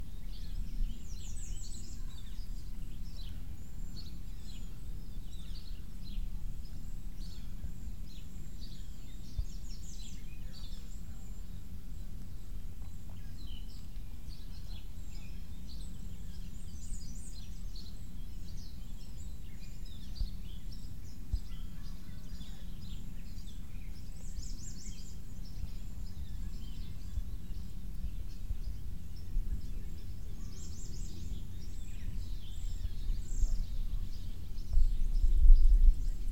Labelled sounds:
American Redstart (Setophaga ruticilla)
- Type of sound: song
- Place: Croton Point Park, Croton-on-Hudson, Westchester County, New York, United States
- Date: 2016-06-04 12:05